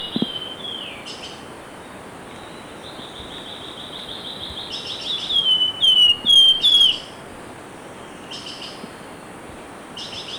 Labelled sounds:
Javan Fulvetta (Alcippe pyrrhoptera)
- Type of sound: song
- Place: Gunung Gede National Park, Java, Indonesia
- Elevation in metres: 1600
- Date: 1996-04-03